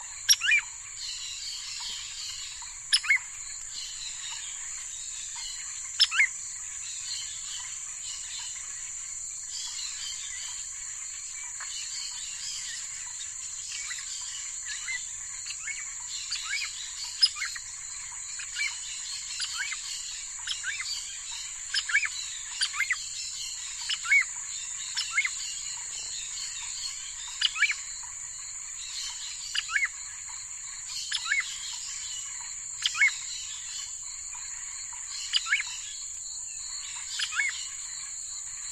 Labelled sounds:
Groove-billed Ani (Crotophaga sulcirostris)
- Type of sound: call
- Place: Salto de Agua, Pijijiapan, Chiapas, Mexico
- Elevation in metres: 10
- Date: 2017-09-03 09:30
- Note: wildtronics mono amplified DR 05 two birds